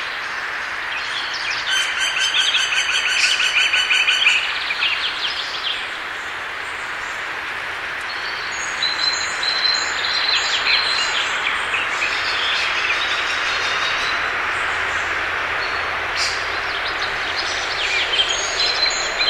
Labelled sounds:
Black Woodpecker (Dryocopus martius)
- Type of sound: song